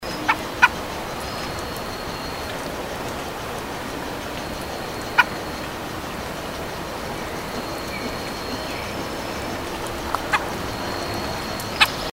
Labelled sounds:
Clay-colored Thrush (Turdus grayi)
- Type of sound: call
- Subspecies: casius
- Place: Hotel Bougainvillea, San Jose, Costa Rica
- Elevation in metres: 1500
- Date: 2012-06-27